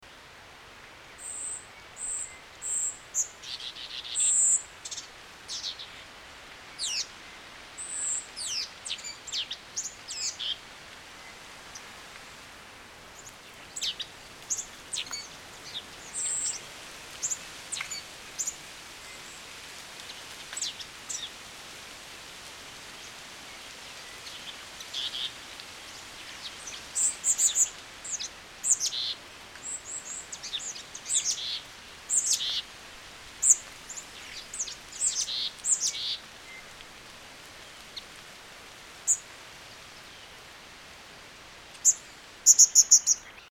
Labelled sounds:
Rufous-bellied Tit (Melaniparus rufiventris)
- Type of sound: song
- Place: Dzalanyama Forest Reserve, Lilongwe, Central Region, Malawi
- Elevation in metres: 1200
- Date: 2023-09-24